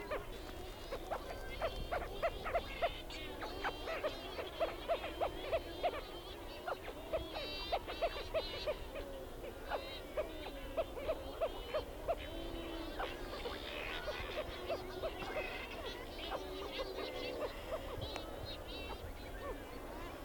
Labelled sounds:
White-faced Storm Petrel (Pelagodroma marina)
- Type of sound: song
- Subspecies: hypoleuca
- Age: adult
- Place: Selvagem Grande, Ilhas Selvagens, Portugal
- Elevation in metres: 100
- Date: 2016-04-02 23:23
- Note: From burrow